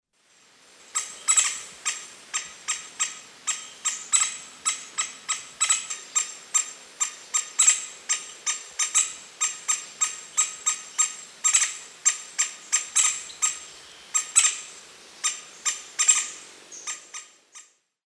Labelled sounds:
Guayaquil Woodpecker (Campephilus gayaquilensis)
- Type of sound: call
- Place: El Oro: upper Buenaventura reserve, Ecuador
- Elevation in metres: 900